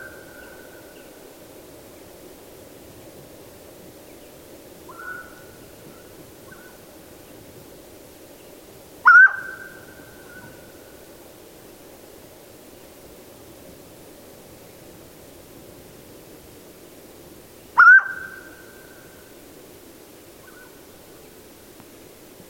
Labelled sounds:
Mountain Quail (Oreortyx pictus)
- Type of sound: call